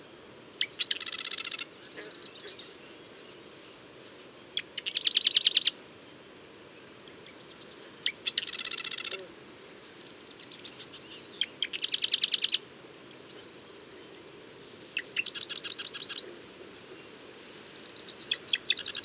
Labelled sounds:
Marsh Wren (Cistothorus palustris)
- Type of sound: song
- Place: Iona Beach Regional Park, British Columbia, Canada
- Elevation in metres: 10
- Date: 2019-05-24 08:00